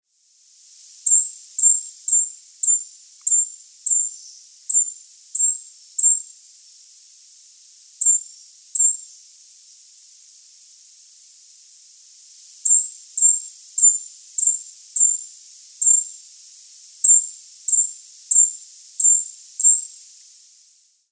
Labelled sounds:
White-bellied Hummingbird (Elliotomyia chionogaster)
- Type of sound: song
- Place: Acambuco, Tartagal, Salta, Argentina
- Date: 2005-03-29